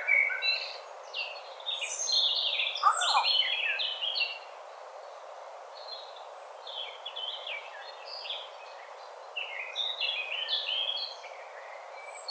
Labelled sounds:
European Robin (Erithacus rubecula)
- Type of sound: song